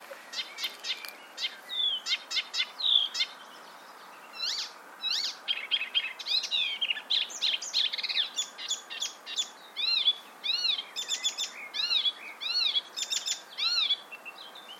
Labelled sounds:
Icterine Warbler (Hippolais icterina)
- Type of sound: song
- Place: Zwevegem, West-Vlaanderen, Vlaams Gewest, Belgium
- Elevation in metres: 60
- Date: 2015-05-18 10:00